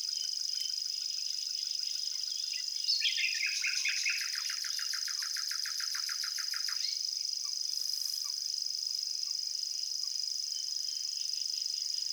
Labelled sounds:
Common Grasshopper Warbler (Locustella naevia)
- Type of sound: song